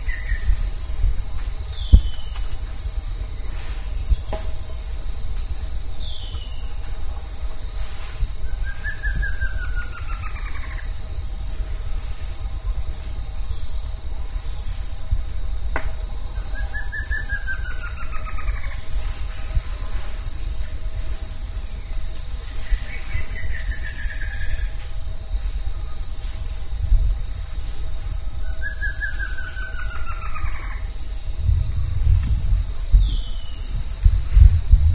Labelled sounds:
Plain Antvireo (Dysithamnus mentalis)
- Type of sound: song